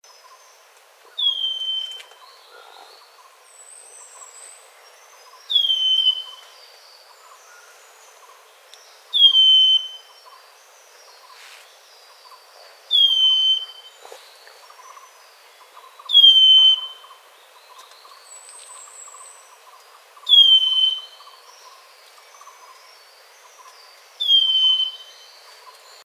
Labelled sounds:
Eyebrowed Wren-Babbler (Napothera epilepidota)
- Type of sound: call
- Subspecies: diluta
- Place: Danau Ranau, Bukit Barisan Selatan NP, Lampung, Sumatra, Indonesia
- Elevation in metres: 1600
- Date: 2009-07-04